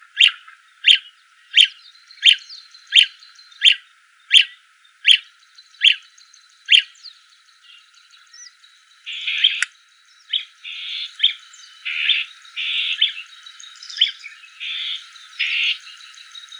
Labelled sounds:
Lesser Honeyguide (Indicator minor)
- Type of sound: song
- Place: Klerksdorp, Southern DC, North West, South Africa
- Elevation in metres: 1300
- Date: 2018-01-04 16:30
- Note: I recorded this bird which I often find at same spot. It flew across road and I followed with the mike and I picked up two Common Whitethroats calling